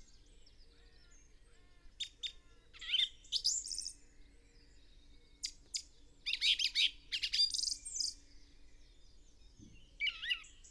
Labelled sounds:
Song Thrush (Turdus philomelos)
- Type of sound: song